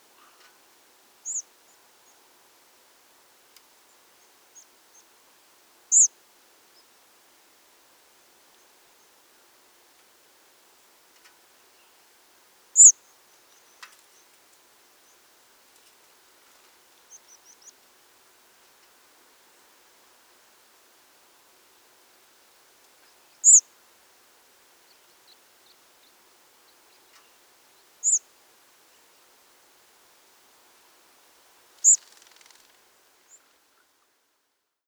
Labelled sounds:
Hawfinch (Coccothraustes coccothraustes)
- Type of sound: call